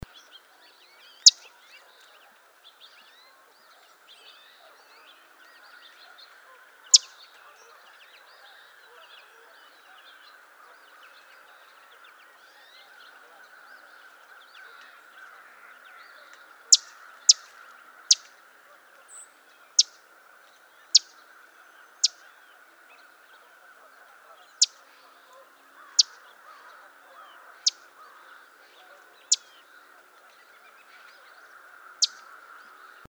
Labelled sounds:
Sedge Wren (Cistothorus stellaris)
- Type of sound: call
- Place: Oxford, Lafayette County, Mississippi, United States
- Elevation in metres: 90
- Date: 2015-11-19 08:30